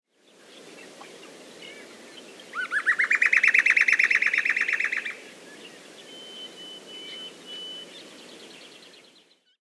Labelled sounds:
Yellow-throated Miner (Manorina flavigula)
- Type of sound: call
- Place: Paroo Darling National Park, New South Wales, Australia
- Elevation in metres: 120
- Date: 2020-09-02 07:30